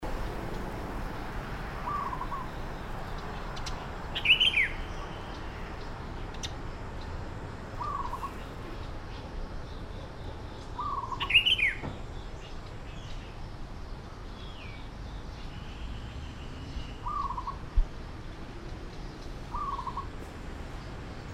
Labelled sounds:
Sooty-headed Bulbul (Pycnonotus aurigaster)
- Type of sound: song
- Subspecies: klossi
- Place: Mae Sot, Amphoe Mae Sot, Chang Wat Tak, Thailand
- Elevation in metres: 200
- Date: 2018-11-08 07:30
- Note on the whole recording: Waste land/parking lot with Samanea saman and Muntingia calabura trees, close to water; downtown